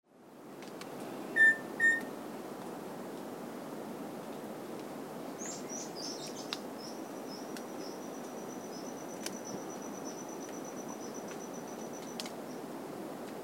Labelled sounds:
Rufous-breasted Antthrush (Formicarius rufipectus)
- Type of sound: song
- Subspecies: thoracicus
- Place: Comunidad Napurak, Yacuambi, Zamora Chinchipe, Ecuador
- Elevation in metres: 1370
- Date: 2014-06-25 10:00